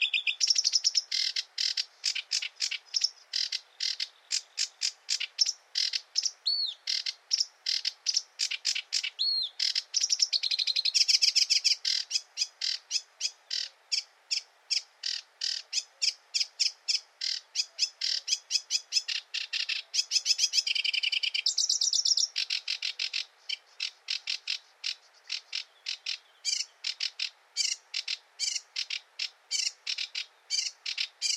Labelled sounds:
Sedge Warbler (Acrocephalus schoenobaenus)
- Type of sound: song